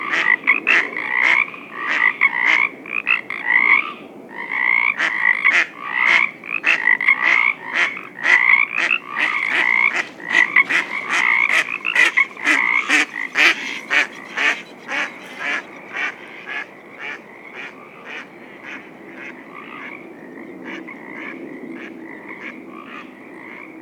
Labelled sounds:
Mallard (Anas platyrhynchos)
- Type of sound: call
- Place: Magnuson Park- West Meadows, Washington, United States
- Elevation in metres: 10
- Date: 2016-02-13 08:30
- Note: Male and female in flooded field. While in field only male calling, after taking to the wing the female can be heard calling softly in the background